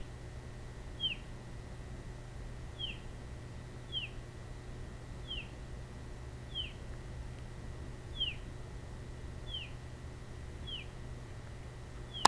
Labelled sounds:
Common Chaffinch (Fringilla coelebs)
- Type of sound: call
- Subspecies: solomkoi
- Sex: male
- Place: Donske, Ukraine
- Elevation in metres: 280
- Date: 2019-04-13 18:00